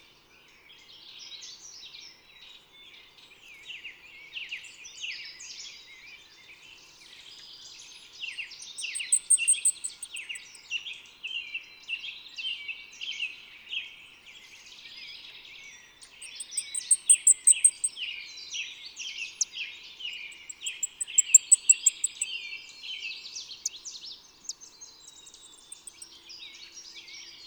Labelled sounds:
Blackpoll Warbler (Setophaga striata)